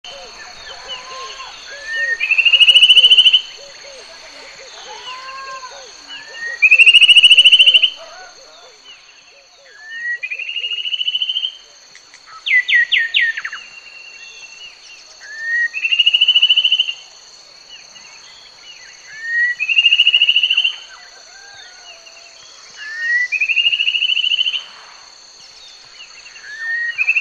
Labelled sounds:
Grey-capped Warbler (Eminia lepida)
- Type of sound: song
- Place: wetland NE of Lk Mburo NP, Uganda
- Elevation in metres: 1335
- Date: 2015-09-12 07:29